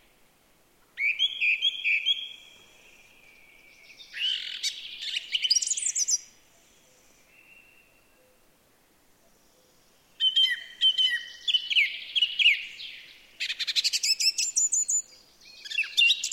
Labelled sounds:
Song Thrush (Turdus philomelos)
- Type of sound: song